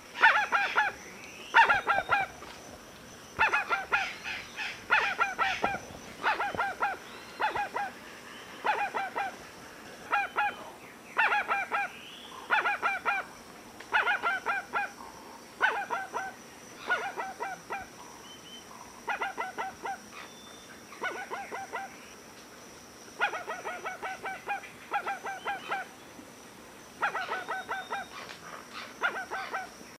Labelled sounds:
Chestnut-bellied Guan (Penelope ochrogaster)
- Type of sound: alarm call